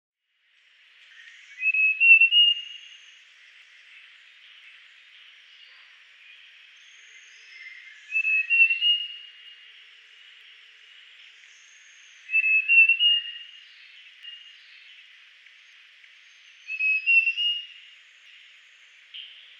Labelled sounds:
Large Niltava (Niltava grandis)
- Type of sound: song
- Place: Golfcourse area. Fraser's Hill (Bukit Fraser), Pahang, Malaysia
- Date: 2014-05-29 09:00